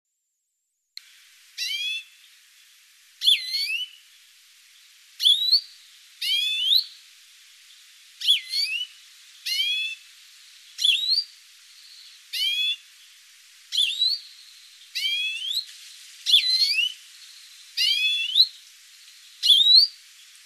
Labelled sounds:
European Greenfinch (Chloris chloris)
- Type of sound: begging call, call, song
- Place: Laarne, East Flanders, Flemish Region, Belgium
- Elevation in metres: 10
- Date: 2012-07-21 15:00